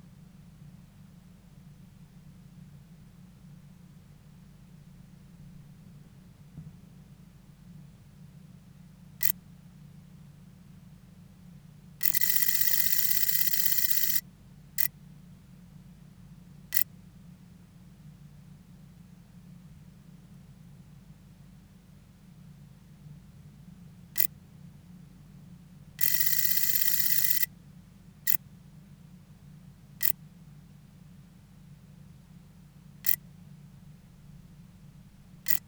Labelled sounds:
Italian Bush-cricket (Montana stricta)
- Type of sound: calling song